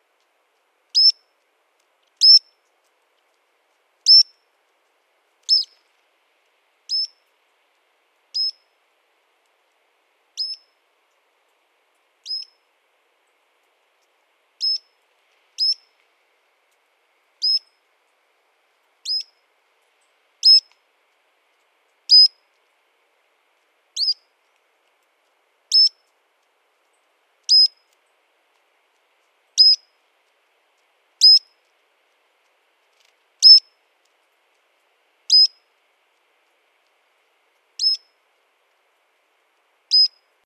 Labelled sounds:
White-chinned Thistletail (Asthenes fuliginosa)
- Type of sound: call